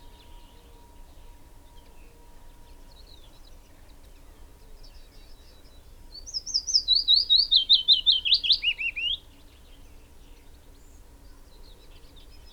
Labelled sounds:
Willow Warbler (Phylloscopus trochilus)
- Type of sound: song